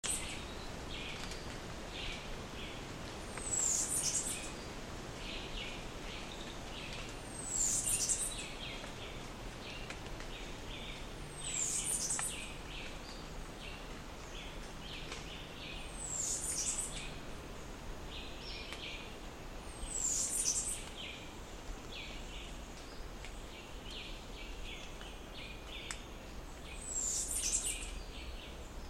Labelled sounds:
Bananaquit (Coereba flaveola)
- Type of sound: song
- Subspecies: bartholemica
- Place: D-Smart Farm, Corona Estate, Corona, Dominica
- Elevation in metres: 550
- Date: 2016-06-09 09:45